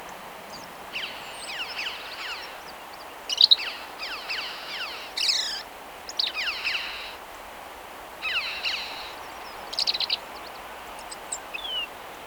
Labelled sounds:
Red-billed Chough (Pyrrhocorax pyrrhocorax)
- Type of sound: flight call
- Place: Armorique Natural Regional Park (near Ouessant), Finistère, Bretagne, France
- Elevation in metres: 30
- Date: 2021-11-11 08:00